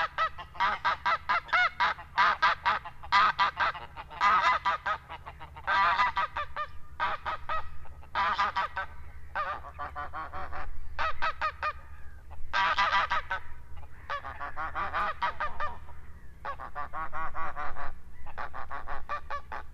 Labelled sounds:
Greylag Goose (Anser anser)